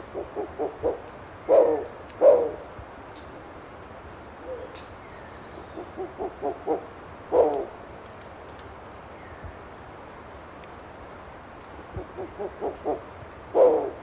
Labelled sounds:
Rufous-banded Owl (Strix albitarsis)
- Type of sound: song